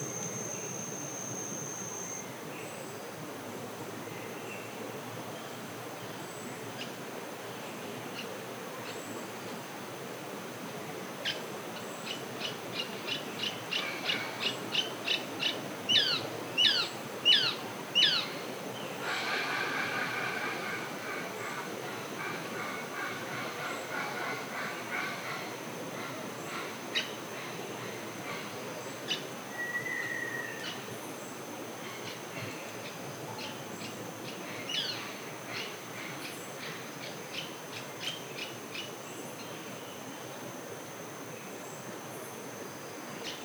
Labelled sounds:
Ochre-bellied Flycatcher (Mionectes oleagineus)
- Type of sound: call